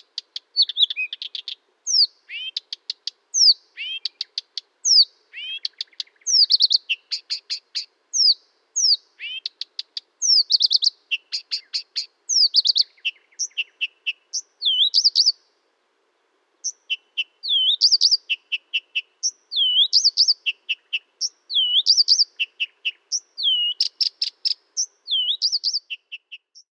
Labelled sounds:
Blyth's Reed Warbler (Acrocephalus dumetorum)
- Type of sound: song